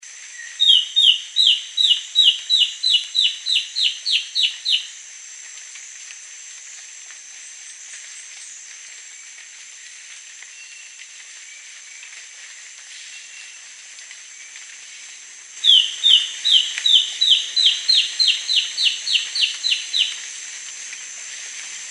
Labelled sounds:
Bare-crowned Antbird (Gymnocichla nudiceps)
- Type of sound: song
- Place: Achiote Road, Colón, Panama
- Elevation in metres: 50
- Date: 2004-12-02 08:00